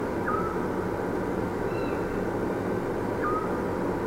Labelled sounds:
Eurasian Scops Owl (Otus scops)
- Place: Grabels, Hérault, Occitanie, France
- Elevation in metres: 100
- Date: 2021-04-01 22:30
- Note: On dirait comme de la cheveche mais plus haute en fréquence, du coup je n'ai pas d'idées